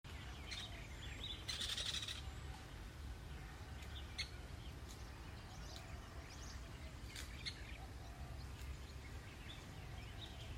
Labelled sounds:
Grey-capped Pygmy Woodpecker (Yungipicus canicapillus)
- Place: Shangrao Shi, Jiangxi Sheng, China
- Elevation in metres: 70
- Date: 2021-04-22 09:00